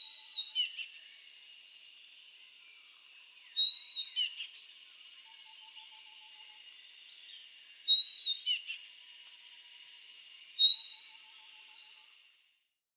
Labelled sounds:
Malayan Black-capped Babbler (Pellorneum nigrocapitatum)
- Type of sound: song